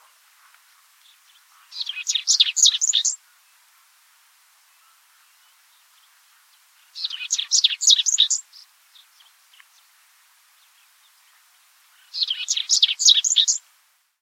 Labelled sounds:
Lark-like Bunting (Emberiza impetuani)
- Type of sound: song